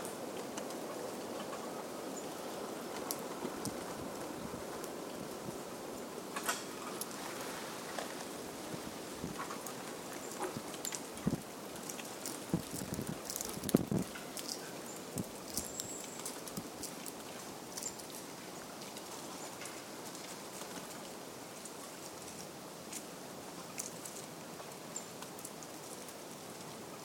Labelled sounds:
Brown Creeper (Certhia americana)
- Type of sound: call